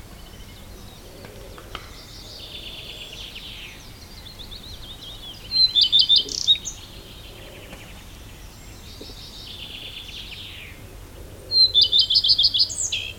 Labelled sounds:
Common Redstart (Phoenicurus phoenicurus)
- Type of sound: song